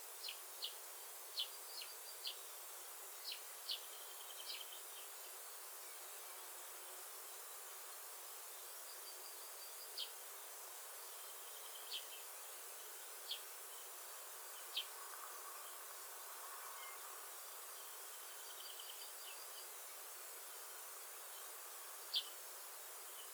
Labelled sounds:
Eurasian Tree Sparrow (Passer montanus)